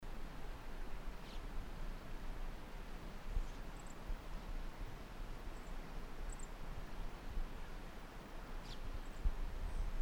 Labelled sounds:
Brown-bellied Swallow (Orochelidon murina)
- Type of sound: call
- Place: Laguna #3, Complejo de Lagunas de Sevilla, Sierra Nevada de Santa Marta, Ciénaga, Magdalena, Colombia
- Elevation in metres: 3744
- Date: 2015-12-13 07:30
- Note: 4 individuals December 2015 expedition to the highlands of the Sierra Nevada de Santa Marta to look for Blue-bearded Helmetcrest (Oxypogon cyanolaemus) My expedition photos clicking HERE Sebastian's expedition photos clicking HERE